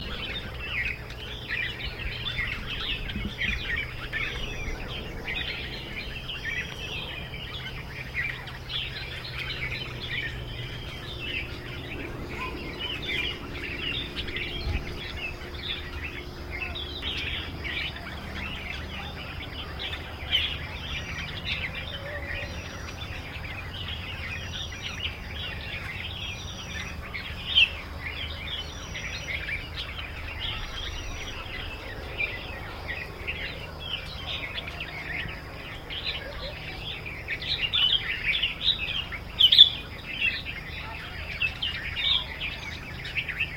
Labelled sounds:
Red-vented Bulbul (Pycnonotus cafer)
- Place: Narendrapur, West Bengal, India
- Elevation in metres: 00
- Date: 2011-11-19
- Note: An entire red-vented bulbul scape calling together